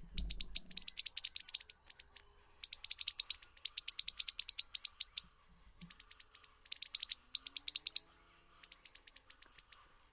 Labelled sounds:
Black-chested Sparrow (Peucaea humeralis)
- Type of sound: alarm call